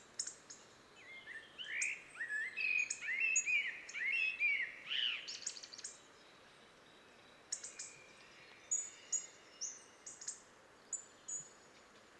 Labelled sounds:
Hawfinch (Coccothraustes coccothraustes)
- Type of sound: call, flight call
- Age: adult
- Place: Burgohondo - el Tiemblo - Cebreros (Valle del Alberche y Tierra de Pinares) (near La Rinconada), Ávila, Castilla y León, Spain
- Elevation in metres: 800
- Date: 2022-03-31 17:00
- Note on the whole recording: Birds feeding on the seeds of Ulmus pumila tree. In the end they fly